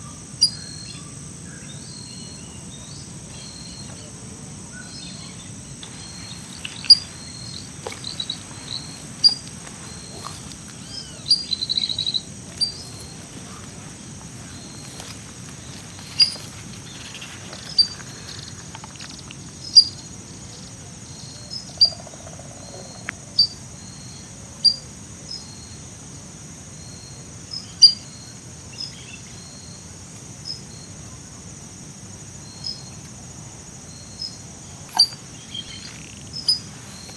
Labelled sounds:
Solitary Sandpiper (Tringa solitaria)
- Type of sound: call
- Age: adult
- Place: Reserva do Setor Sítio de Recreio Caraíbas-Goiânia, Goiás, Brazil
- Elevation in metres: 750
- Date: 2022-04-01 7:50